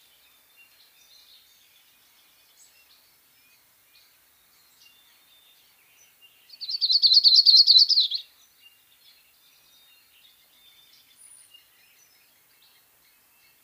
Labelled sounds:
Audubon's Warbler (Setophaga auduboni)
- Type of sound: song